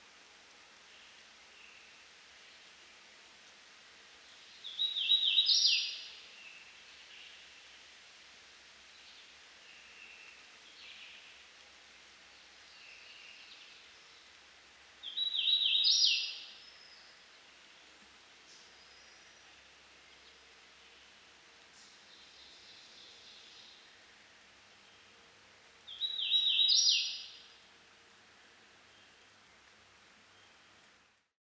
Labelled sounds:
Hooded Warbler (Setophaga citrina)
- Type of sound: song